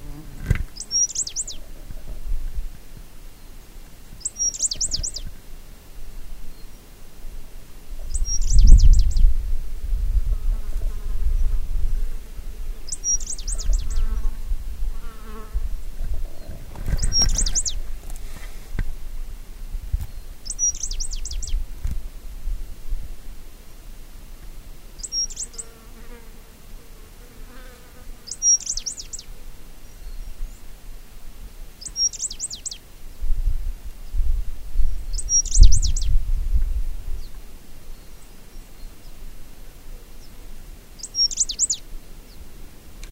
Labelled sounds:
Red-collared Myzomela (Myzomela rosenbergii)
- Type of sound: song